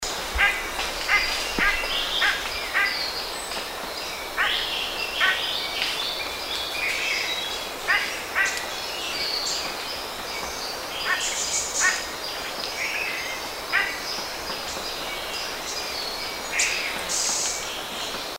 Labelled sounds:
White-throated Bulbul (Alophoixus flaveolus)
- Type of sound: call
- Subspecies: flaveolus
- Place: India Nameri National Park, Assam, India
- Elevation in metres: 90
- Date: 2012-11-27 10:30